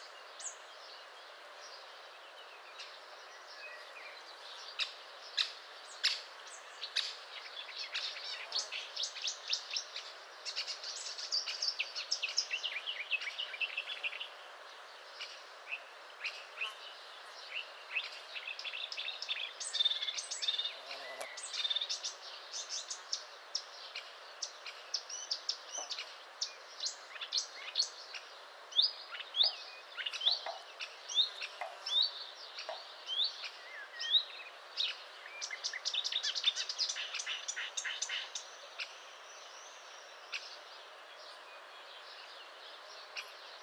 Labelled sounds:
Marsh Warbler (Acrocephalus palustris)
- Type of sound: song